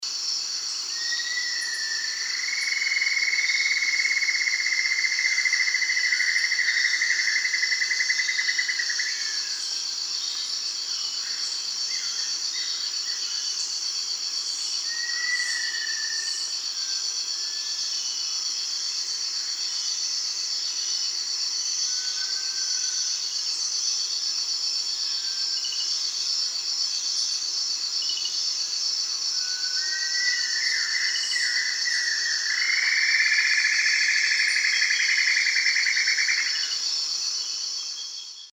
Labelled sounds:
Cinnamon-throated Woodcreeper (Dendrexetastes rufigula)
- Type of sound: song
- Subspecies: devillei
- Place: Reserva Extrativista Alto Juruá. Pedra Pintada, Brazil
- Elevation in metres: 230
- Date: 1999-09-15 17:51